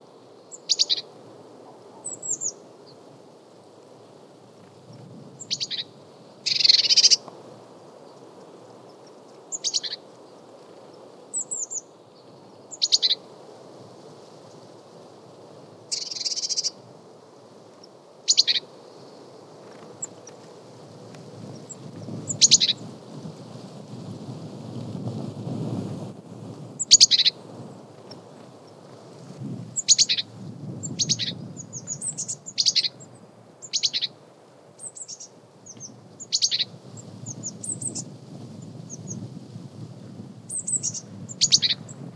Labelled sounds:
Great Tit (Parus major)
- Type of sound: alarm call
- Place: Augsburg, Bavarian Swabia, Bavaria, Germany
- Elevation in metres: 500
- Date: 2013-02-03 09:00